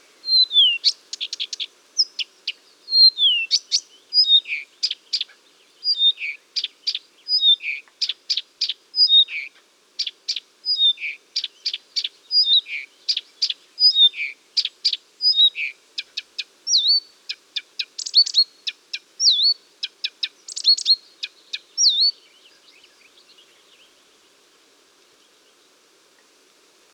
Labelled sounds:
Blyth's Reed Warbler (Acrocephalus dumetorum)
- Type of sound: song